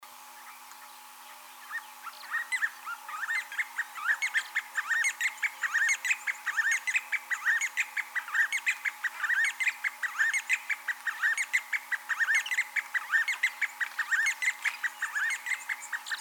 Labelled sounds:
D'Arnaud's Barbet (Trachyphonus darnaudii)
- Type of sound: song
- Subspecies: darnaudii
- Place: Rd to Lake Bogoria, Baringo County, Kenya
- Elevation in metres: 1200
- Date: 2018-11-19 08:21